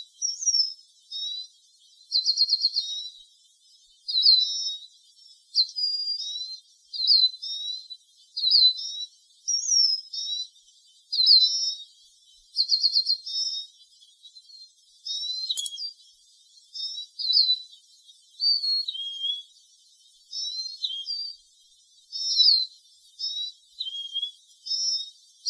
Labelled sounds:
Lesser Goldfinch (Spinus psaltria)
- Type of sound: song